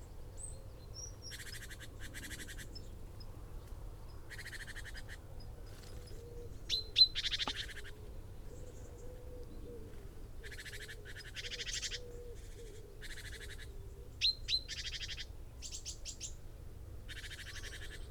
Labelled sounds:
Great Tit (Parus major)
- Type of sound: call